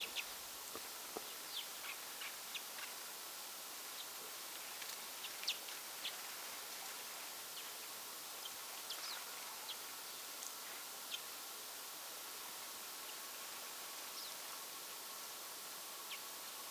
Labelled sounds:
Common Redpoll (Acanthis flammea)
- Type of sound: call
- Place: Cut Bank, Glacier County, Montana, United States
- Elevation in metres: 1100
- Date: 2017-11-08 16:49